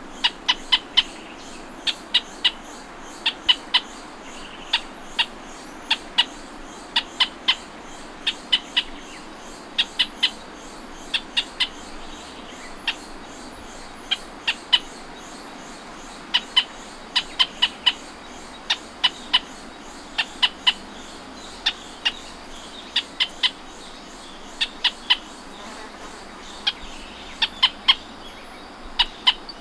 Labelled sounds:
Pinto's Spinetail (Synallaxis infuscata)
- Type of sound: canto